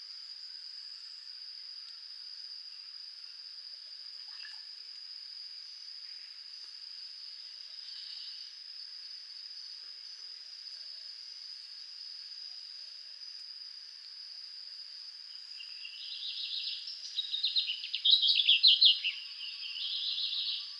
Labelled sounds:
Two-banded Warbler (Myiothlypis bivittata)